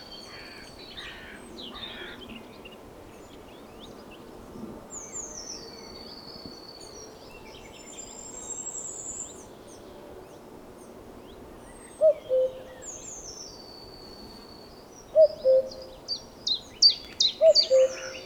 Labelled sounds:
Common Cuckoo (Cuculus canorus)
- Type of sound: song